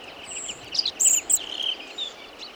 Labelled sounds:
European Robin (Erithacus rubecula)
- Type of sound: song
- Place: Arrondissement de Quimper (near Cléden-Cap-Sizun), Finistere, Brittany, France
- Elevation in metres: 40
- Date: 2023-11-07 08:30